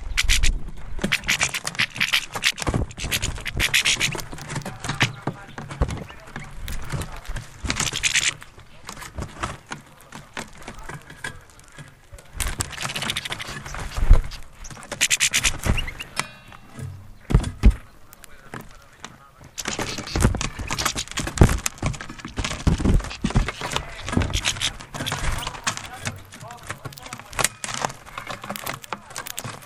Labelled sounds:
European Goldfinch (Carduelis carduelis)